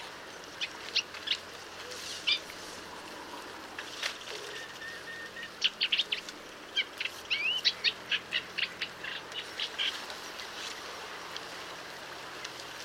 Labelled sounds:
Moustached Warbler (Acrocephalus melanopogon)
- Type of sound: song